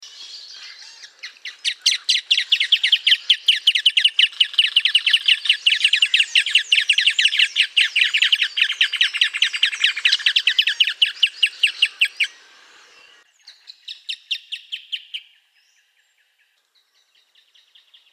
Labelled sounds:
Grey-crested Cacholote (Pseudoseisura unirufa)
- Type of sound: call, duet, song
- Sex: female, male
- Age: adult
- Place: Barba Azul Nature Reserve, Beni, Bolivia
- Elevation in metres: 150
- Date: 2021-11-15 14:41
- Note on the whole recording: duet from pair; interval shortened at 0:13 and 0:16 for calls; more calls after shortened again at 0:23; shortened at 0:33; shortened at 0:50